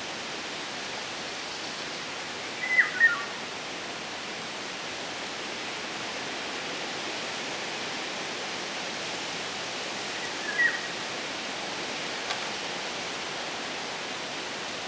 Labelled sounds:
Eurasian Golden Oriole (Oriolus oriolus)
- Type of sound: song